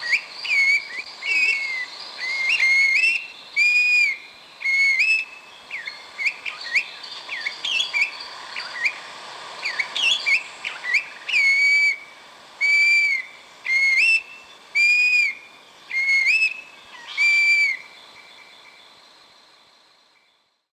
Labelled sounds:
Falcated Wren-Babbler (Ptilocichla falcata)
- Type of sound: song